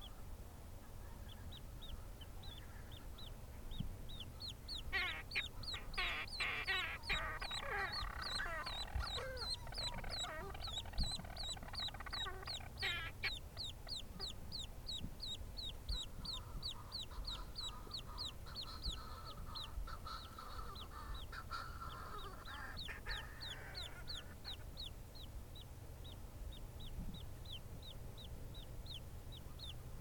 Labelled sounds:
European Storm Petrel (Hydrobates pelagicus)